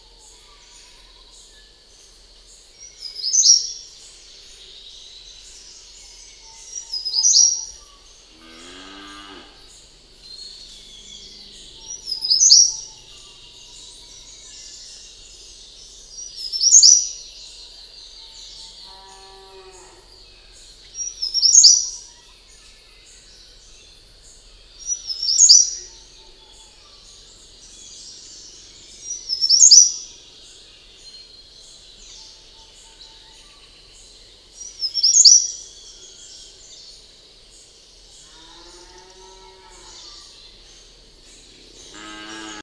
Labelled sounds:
Cabanis's Wren (Cantorchilus modestus)
- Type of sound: song